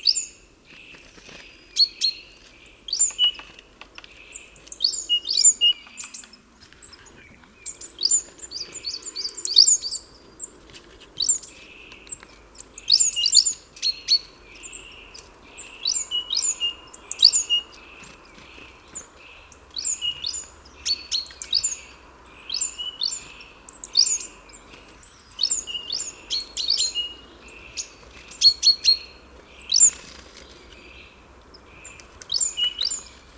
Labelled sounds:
Great Tit (Parus major)
- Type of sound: lekking/play